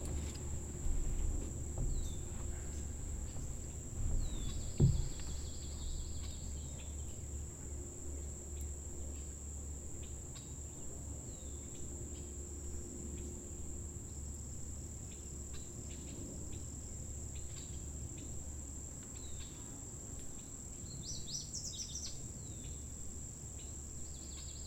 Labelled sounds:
American Yellow Warbler (Setophaga aestiva)
- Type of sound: song